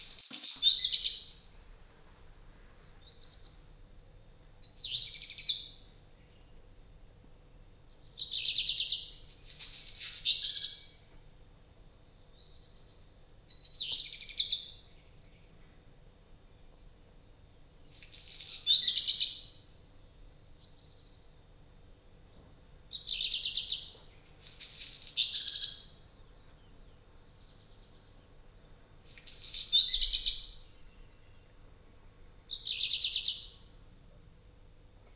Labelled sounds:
Black Redstart (Phoenicurus ochruros)
- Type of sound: song